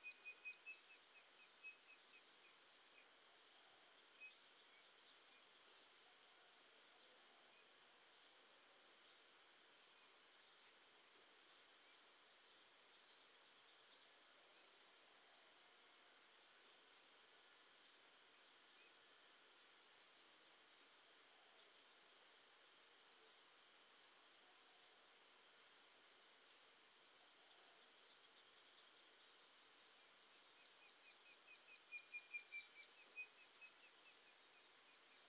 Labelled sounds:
Pied Falconet (Microhierax melanoleucos)